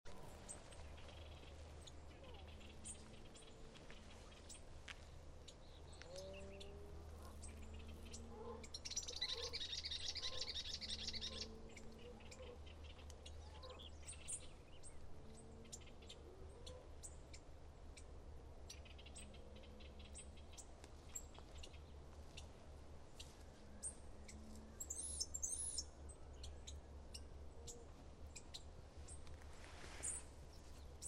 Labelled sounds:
Scarlet-bellied Mountain Tanager (Anisognathus igniventris)
- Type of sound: call, song
- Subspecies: igniventris
- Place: Maraynioc, Satipo Road, Junin, Peru
- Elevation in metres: 3700
- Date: 2016-08-02 10:00